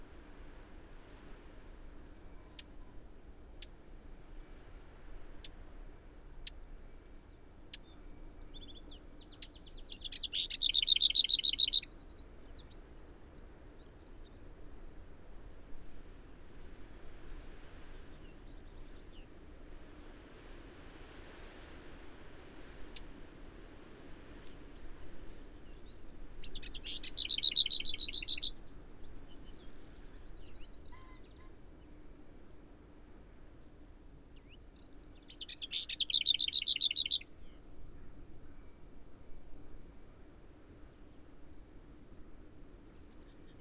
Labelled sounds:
Lesser Whitethroat (Curruca curruca)
- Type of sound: call, song
- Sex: male
- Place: Ryedale District (near Helperthorpe), North Yorkshire, England, United Kingdom
- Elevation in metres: 80
- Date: 2014-04-14 06:22